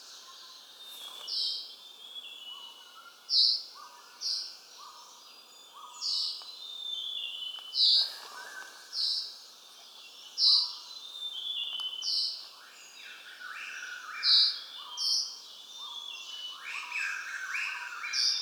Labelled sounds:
Spotted Forktail (Enicurus maculatus)
- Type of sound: call